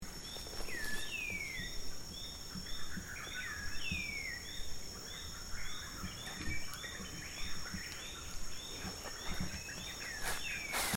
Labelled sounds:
Honeyguide Greenbul (Baeopogon indicator)
- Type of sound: song
- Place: Mbam et Djerem National Park, WCS research station for Chimpanzee studies, main camp, Cameroon
- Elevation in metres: 750
- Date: 2019-03-04 10:00